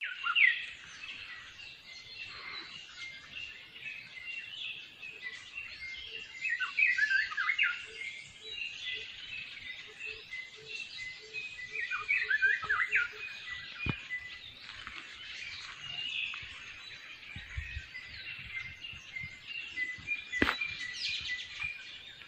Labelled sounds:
African Hill Babbler (Sylvia abyssinica)
- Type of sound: song
- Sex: male
- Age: adult
- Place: Loitokitok forest near the outward bound school, Kenya
- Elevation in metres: 1800
- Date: 2021-05-12 8:56